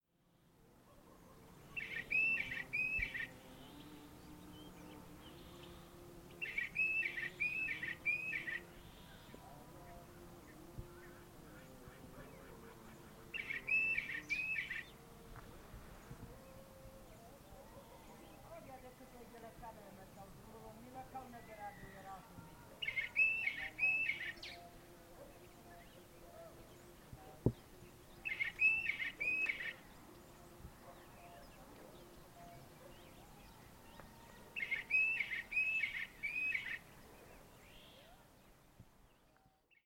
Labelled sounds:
Northern Fiscal (Lanius humeralis)
- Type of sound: song
- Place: Mountain View Hotel, Lalibela, North Wello, Amhara, Ethiopia
- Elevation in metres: 2400
- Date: 2019-04-07 07:30
- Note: Singing from top of isolated juniper